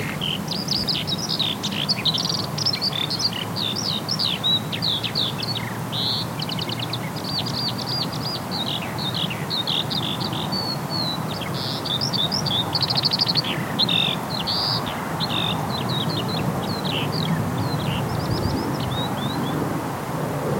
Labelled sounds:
Eurasian Skylark (Alauda arvensis)
- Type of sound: song
- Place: Saltfjärden, Kirkkonummi, Uusimaa, Finland
- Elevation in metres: 0
- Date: 2016-03-28 17:08